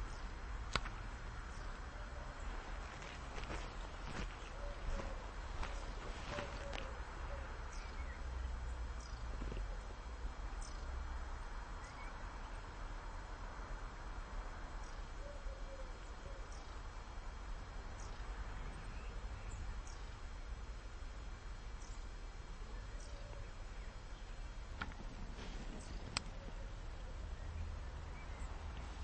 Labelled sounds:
Long-tailed Tit (Aegithalos caudatus)
- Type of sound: call